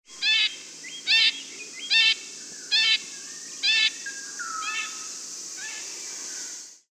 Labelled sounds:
Long-tailed Parakeet (Psittacula longicauda)
- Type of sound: call
- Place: Kalatang, South Andaman County, Andaman and Nicobar Islands, India
- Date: 2017-04-24 6:00